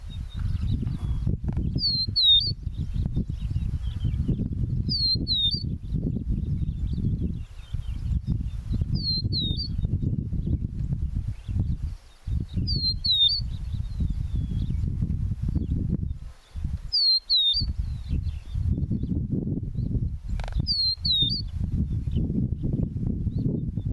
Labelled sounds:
Rufous-naped Lark (Mirafra africana)
- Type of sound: call
- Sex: male
- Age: adult
- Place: Grassland near Bultfontein rd, Bloemfontein, Free State, South Africa
- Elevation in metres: 1300
- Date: 2022-12-16 10:30